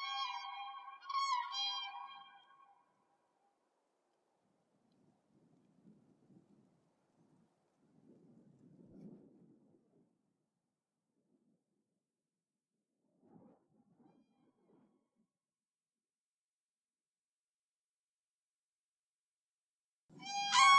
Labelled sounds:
Common Crane (Grus grus)